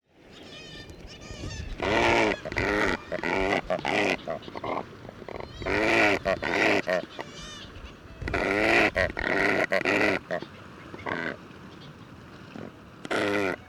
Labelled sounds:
European Shag (Gulosus aristotelis)
- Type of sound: call
- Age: adult
- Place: Great Britain (near Embleton), Northumberland, England, United Kingdom
- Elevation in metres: 10
- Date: 1986-08-10 05:30
- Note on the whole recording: adult on nest